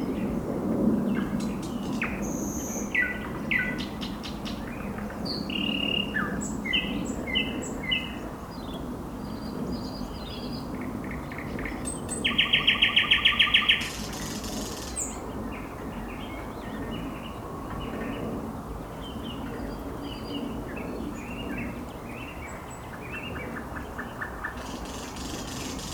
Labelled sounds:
Thrush Nightingale (Luscinia luscinia)
- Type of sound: song